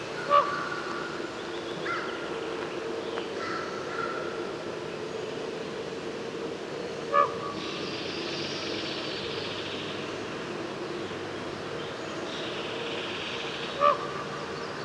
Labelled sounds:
Northern Raven (Corvus corax)
- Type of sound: call
- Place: Domano Park, Canada
- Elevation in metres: 600
- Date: 2022-07-07 07:30